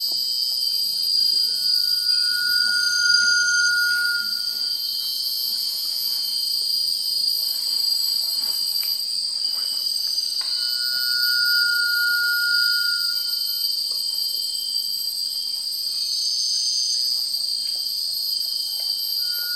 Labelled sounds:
Rail-babbler (Eupetes macrocerus)
- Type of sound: song
- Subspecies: macrocerus
- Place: Gunung Arong Forest Reserve, Mersing (near Endau), Johor, Malaysia
- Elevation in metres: 10
- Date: 2019-10-13 10:00